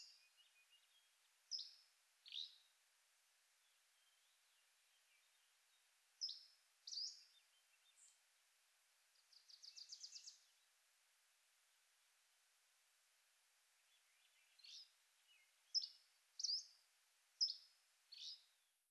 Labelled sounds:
American Dusky Flycatcher (Empidonax oberholseri)
- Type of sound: song